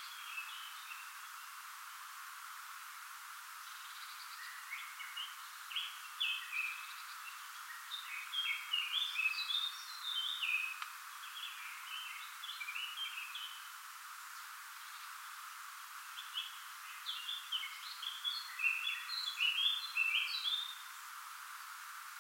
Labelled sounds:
Eurasian Blackcap (Sylvia atricapilla)
- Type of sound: song